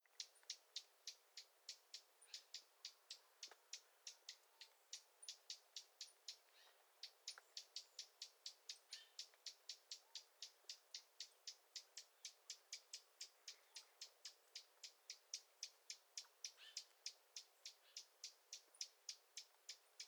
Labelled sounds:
Patagonian Sierra Finch (Phrygilus patagonicus)
- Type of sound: call
- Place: Parque Nacional Alerce Andino - Sendero a Lago Sargazo - RDLL, Chile
- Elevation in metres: 420
- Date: 2016-05-29 08:30